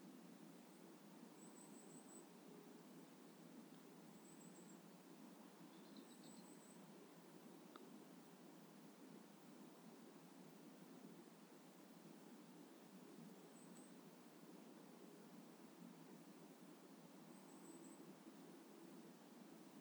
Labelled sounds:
Goldcrest (Regulus regulus)
- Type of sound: call